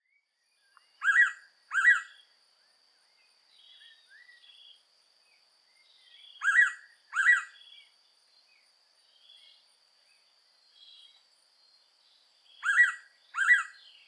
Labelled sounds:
Blue-winged Pitta (Pitta moluccensis)
- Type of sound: song
- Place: Nong Pen (track north), Vientiane Prefecture, Laos
- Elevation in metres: 180
- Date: 2023-05-20 07:00
- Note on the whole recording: Same as XC802451 and XC802454